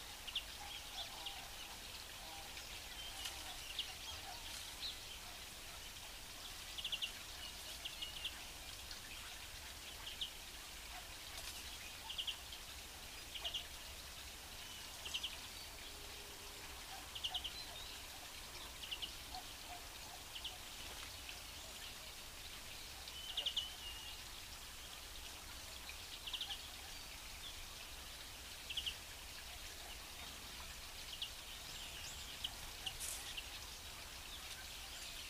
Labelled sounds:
European Greenfinch (Chloris chloris)